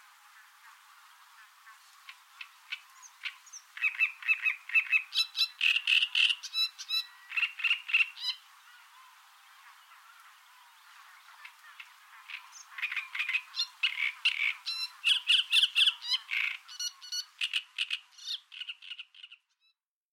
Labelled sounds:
Great Reed Warbler (Acrocephalus arundinaceus)
- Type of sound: song